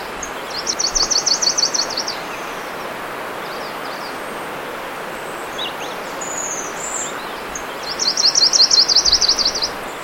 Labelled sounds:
Buff-barred Warbler (Phylloscopus pulcher)
- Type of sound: song
- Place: Mengbi Shan, Maerkang-Balangshan highway, Sichuan, China
- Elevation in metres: 4100
- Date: 2015-06-04 09:30